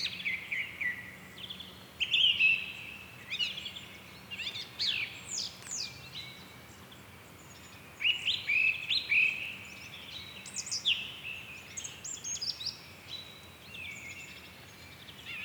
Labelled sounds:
Song Thrush (Turdus philomelos)
- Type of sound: song